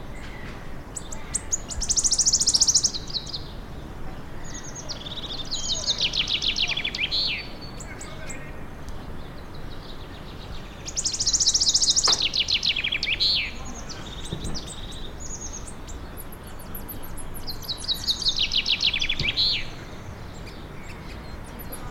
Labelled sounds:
Wood Warbler (Phylloscopus sibilatrix)
- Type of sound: song